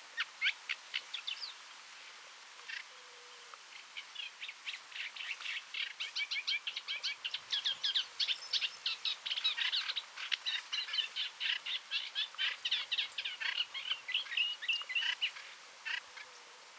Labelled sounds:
Eurasian Reed Warbler (Acrocephalus scirpaceus)
- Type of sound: song